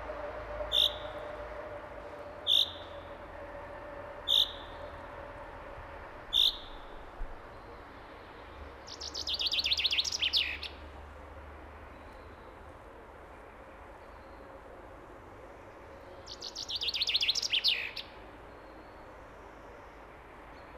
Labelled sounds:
Common Chaffinch (Fringilla coelebs)